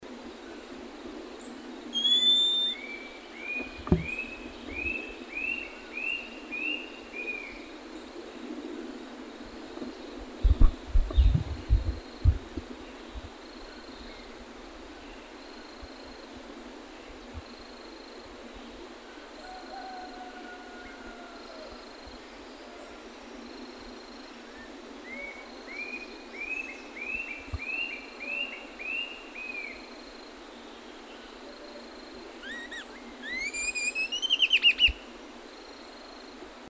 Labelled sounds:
Green-backed Becard (Pachyramphus viridis)
- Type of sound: song
- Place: APA Capivari Monos, São Paulo, SP, Brazil
- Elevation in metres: 700
- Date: 2010-09-20 06:00